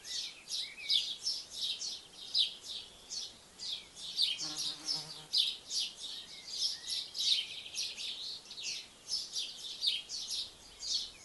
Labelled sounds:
House Sparrow (Passer domesticus)